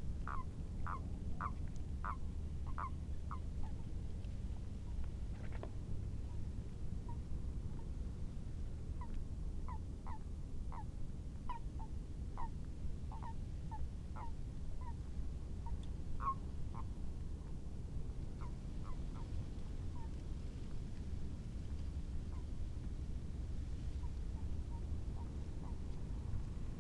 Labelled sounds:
Common Toad (Bufo bufo)
- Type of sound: advertisement call